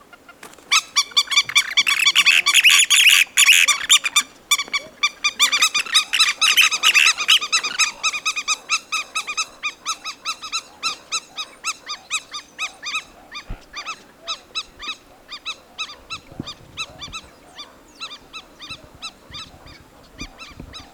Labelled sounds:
African Wattled Lapwing (Vanellus senegallus)
- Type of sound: call
- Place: Kilombero river (sailing on the river), near Ifakara bridge, Ulanga, Morogoro Region, Tanzania
- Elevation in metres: 245
- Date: 2019-06-30 11:07
- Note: Volume increase. Four birds